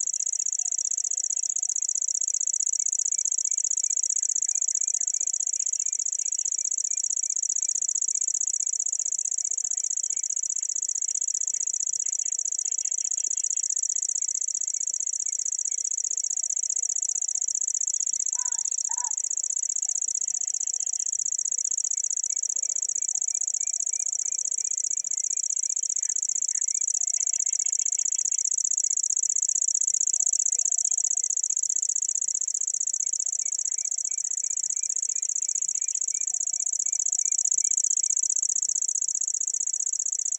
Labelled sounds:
Lanceolated Warbler (Locustella lanceolata)
- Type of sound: song